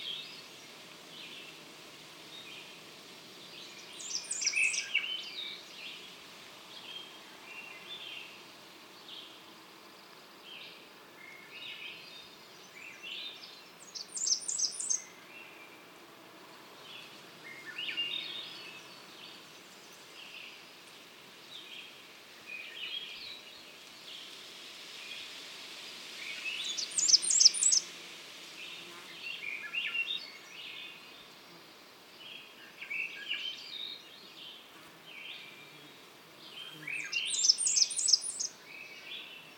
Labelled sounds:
Blackburnian Warbler (Setophaga fusca)
- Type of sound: song